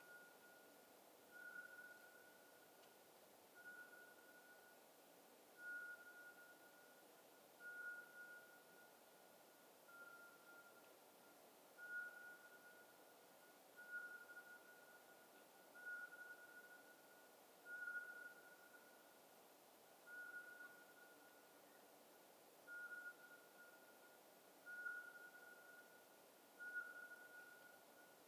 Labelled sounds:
Eurasian Pygmy Owl (Glaucidium passerinum)
- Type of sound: song